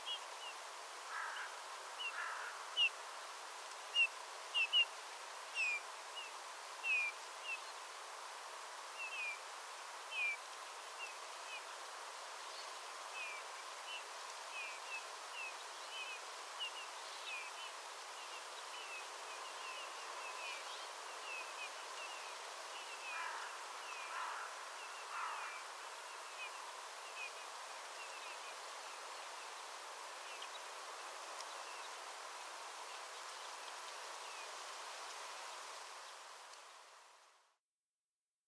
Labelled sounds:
Eurasian Bullfinch (Pyrrhula pyrrhula)
- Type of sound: flight call